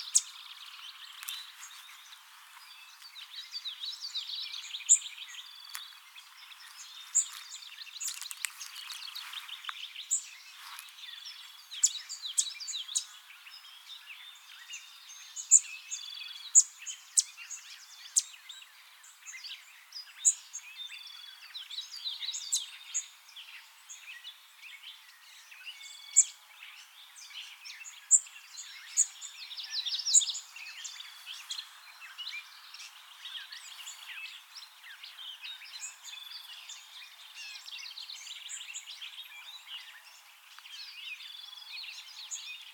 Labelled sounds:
American Yellow Warbler (Setophaga aestiva)